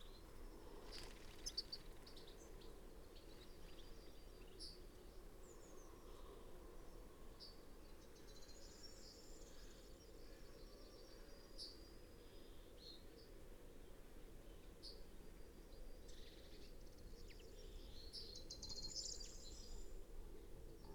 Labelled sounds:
Corn Bunting (Emberiza calandra)
- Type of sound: song